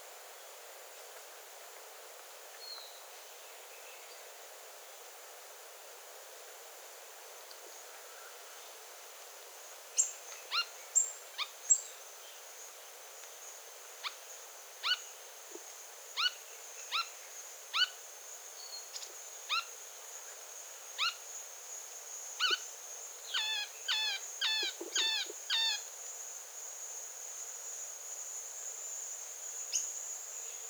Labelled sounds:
Ochre-bellied Flycatcher (Mionectes oleagineus)